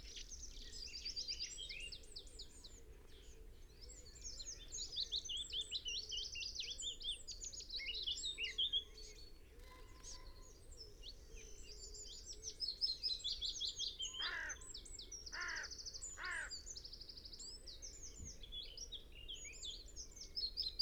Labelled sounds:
Willow Warbler (Phylloscopus trochilus)